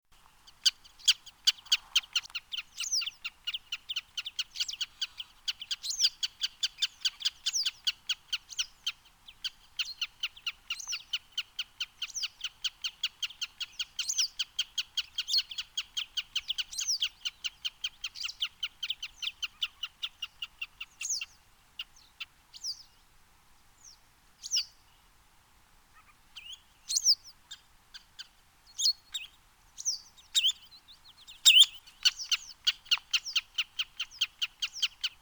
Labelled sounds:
Spotted Redshank (Tringa erythropus)
- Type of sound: Alarmcall and call
- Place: 7 km north Kvickjokk, Norrbotten, Sweden
- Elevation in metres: 7
- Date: 2001-07-08